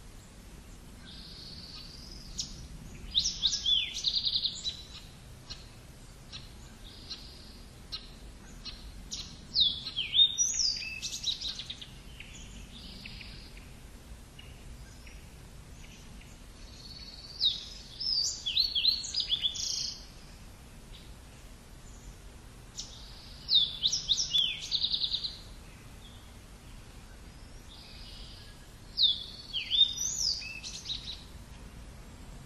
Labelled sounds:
Sooty Fox Sparrow (Passerella unalaschcensis)
- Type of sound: Song